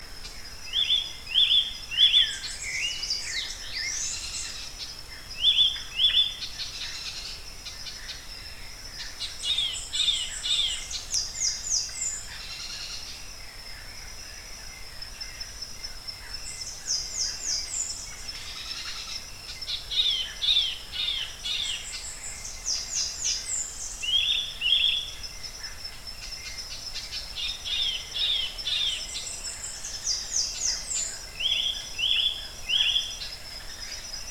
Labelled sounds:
Grey-eyed Greenlet (Hylophilus amaurocephalus)
- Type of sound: song
- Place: Chapada de Araripe, Ceará, Brazil
- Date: 2004-01-30 08:15
- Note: ID certainty 100%. (Archiv. tape 305 side A track 28 seq. A)